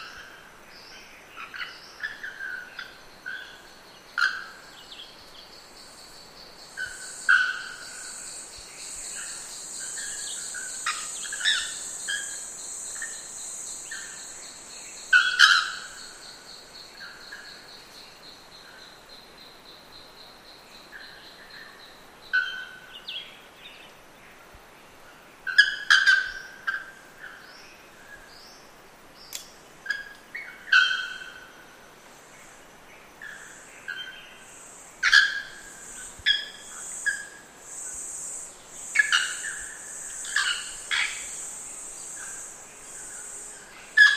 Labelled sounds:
Bare-throated Bellbird (Procnias nudicollis)
- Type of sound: song